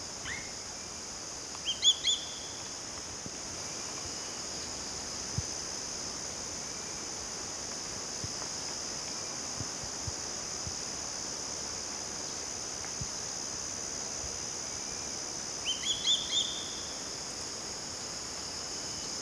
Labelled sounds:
Swallow-tailed Kite (Elanoides forficatus)
- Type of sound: call
- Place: Plataforma, San Martin, Peru
- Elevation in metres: 1600
- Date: 2013-06-26 13:00